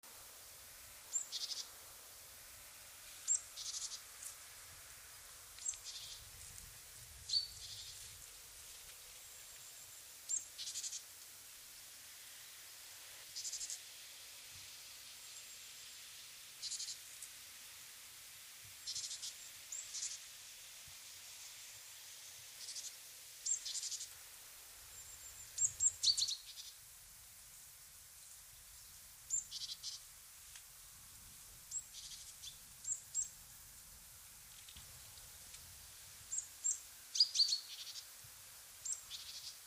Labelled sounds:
Great Tit (Parus major)
- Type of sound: call, song
- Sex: female, male
- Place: refugio de la serpiente, estepa, Sevilla, Andalucía, Spain
- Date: 2015-12-21
- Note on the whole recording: Bosque de repoblación de pinos carrascos en sierra caliza con un gran sotobosque de palmito de los mayores de España